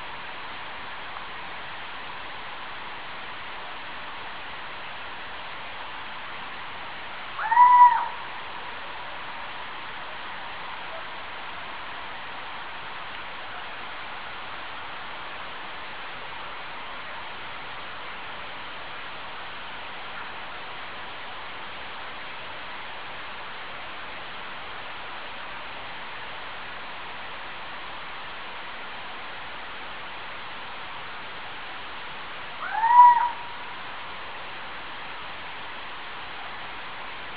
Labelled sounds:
Little Owl (Athene noctua)
- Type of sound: song